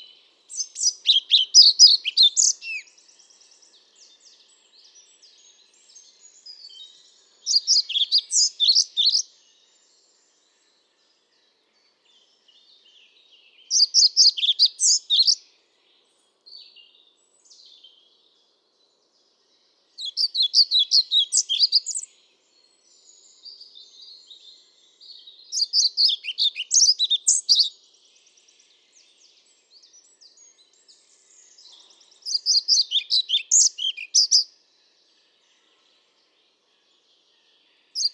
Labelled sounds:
European Pied Flycatcher (Ficedula hypoleuca)
- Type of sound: song